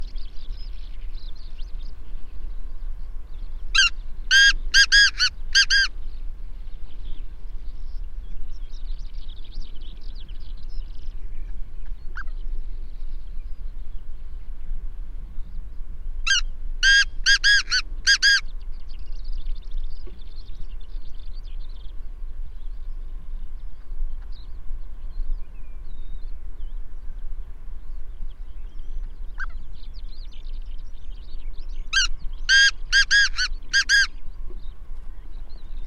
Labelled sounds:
Black Francolin (Francolinus francolinus)
- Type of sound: call
- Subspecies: francolinus
- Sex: male
- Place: Salyan, Azerbaijan
- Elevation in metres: -20
- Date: 2013-05-08 10:00